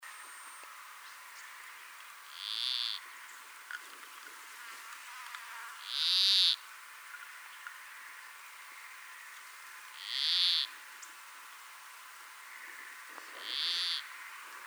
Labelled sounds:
Peruvian Plantcutter (Phytotoma raimondii)
- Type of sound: song?
- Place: Rio Palo Santo mouth, Tumbes, Peru
- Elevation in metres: 2
- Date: 2009-05-29 15:50
- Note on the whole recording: Response to playback from male of the same pair as XC97113 . On the side of Panamerican Highway in open Prosopis scrub in dry river mouth near aquaculture ponds. This is the first documentation for the species in Tumbes since its description! Photo: